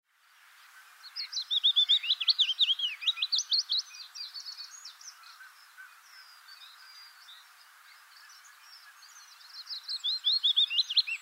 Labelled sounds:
Willow Warbler (Phylloscopus trochilus)
- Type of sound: song
- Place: Netherlands Buytenpark west, Zoetermeer, ZH, Netherlands
- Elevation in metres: -4
- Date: 2012-03-23 08:50